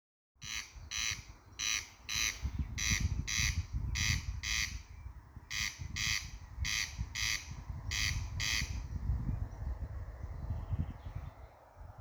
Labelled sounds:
Corn Crake (Crex crex)
- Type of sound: song
- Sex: male
- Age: adult
- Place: Norasjön, Södertälje Municipality, Stockholms län, Sweden
- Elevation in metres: 10
- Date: 2021-06-09 20:00